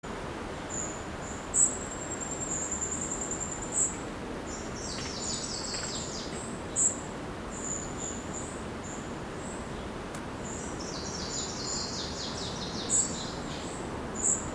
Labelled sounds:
Eurasian Wryneck (Jynx torquilla)
- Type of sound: begging call
- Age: juvenile
- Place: Botanicheskiy sad (near Cheboksary), Gorod Cheboksary, Chuvashia, Russian Federation
- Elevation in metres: 160
- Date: 2023-07-02 11:00